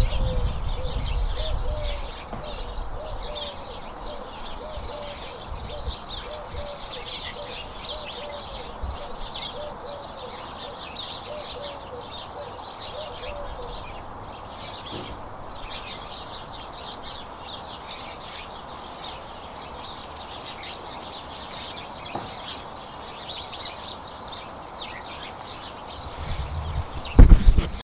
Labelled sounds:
House Sparrow (Passer domesticus)
- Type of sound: call